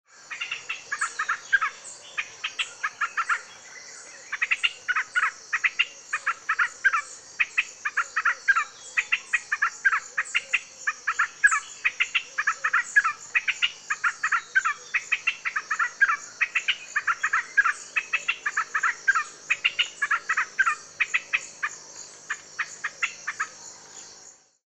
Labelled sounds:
Little Greenbul (Eurillas virens)
- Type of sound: song
- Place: Kombo East, West Coast Region, Gambia
- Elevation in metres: 20
- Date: 2018-06-20 07:15
- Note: ID certainty 90%. A rather uncommon vocalization